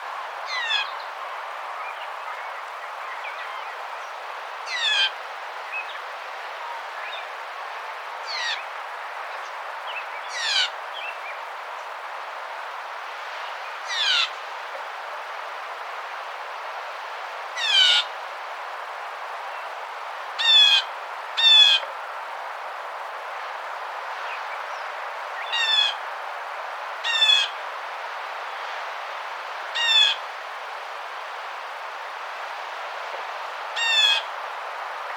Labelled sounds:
Blue Jay (Cyanocitta cristata)
- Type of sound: call
- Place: Biddeford Beach (East Point Sanctuary), York County, Maine, United States
- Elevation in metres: 10
- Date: 2017-06-07 11:00